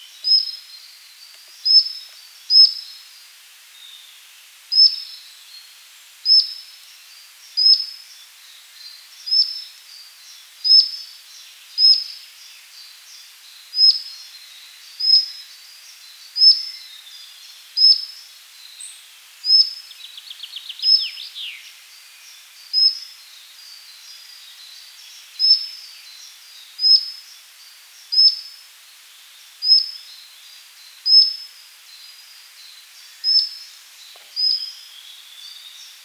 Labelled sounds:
Collared Flycatcher (Ficedula albicollis)
- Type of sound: alarm call, high-pitched call
- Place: Zommange, Moselle, Grand Est, France
- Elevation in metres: 240
- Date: 2017-06-04 17:00